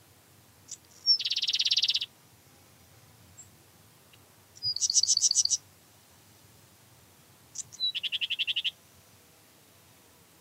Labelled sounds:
Grass Wren (Cistothorus platensis)
- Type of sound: song